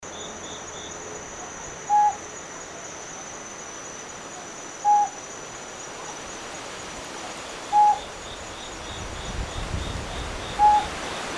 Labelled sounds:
Ryukyu Scops Owl (Otus elegans)
- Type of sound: call, song
- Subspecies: botelensis
- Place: Lanyu Island, Taiwan
- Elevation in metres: 20
- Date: 2009-04-21 19:00
- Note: Considered an endemic to Lanyu by some - Lanyu Scops-Owl